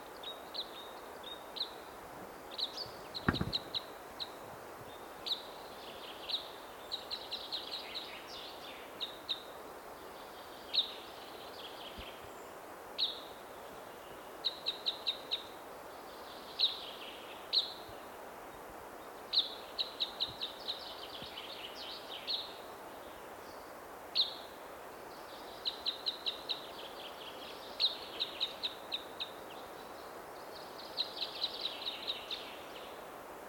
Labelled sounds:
Red Crossbill (Loxia curvirostra)
- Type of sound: flight call, song
- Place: Great Britain, Highland Council, Scotland, United Kingdom
- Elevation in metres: 300
- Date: 2020-03-09 11:00